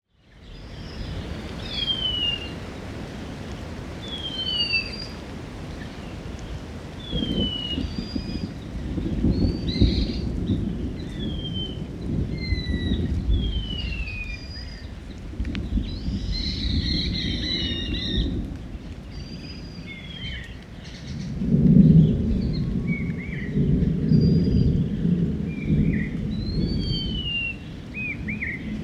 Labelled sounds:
White-throated Laughingthrush (Pterorhinus albogularis)
- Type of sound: call
- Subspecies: albogularis
- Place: Shivapuri National Park, Kathmandu, Bagmati Province, Nepal
- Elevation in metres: 2400
- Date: 2023-03-13 16:30